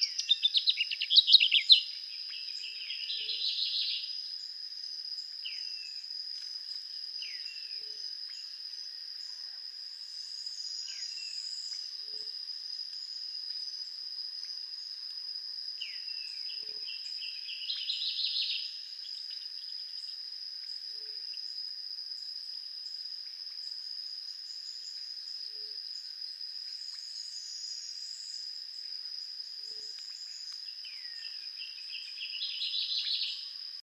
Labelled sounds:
Two-banded Warbler (Myiothlypis bivittata)